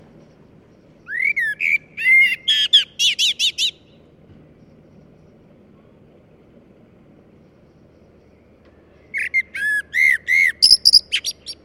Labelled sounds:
Common Blackbird (Turdus merula)
- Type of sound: song
- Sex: male
- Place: Wageningen, Wageningen, Gelderland, Netherlands
- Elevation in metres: 10
- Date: 2016-05-31 22:30
- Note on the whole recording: My first recording ever. Some water in the background. No filter applied